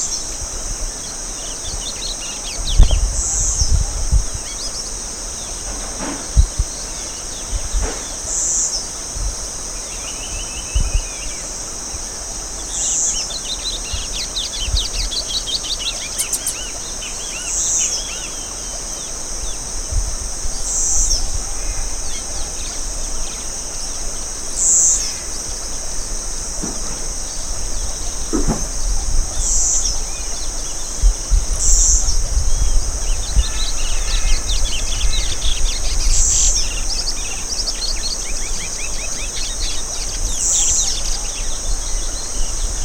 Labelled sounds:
Wing-barred Seedeater (Sporophila americana)
- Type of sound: song